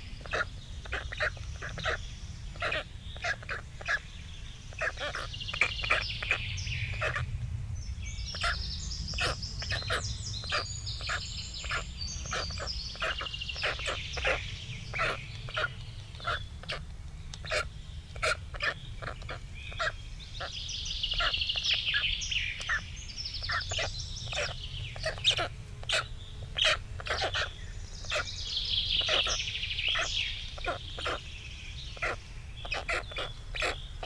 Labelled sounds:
Black Stork (Ciconia nigra)